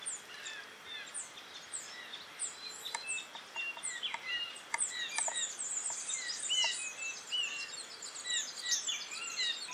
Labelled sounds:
Burnished-buff Tanager (Stilpnia cayana)
- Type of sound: call, song
- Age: adult
- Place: Itauçu, Fazenda Serrinha-Goiás, Brazil
- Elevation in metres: 850
- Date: 2022-07-07 8:07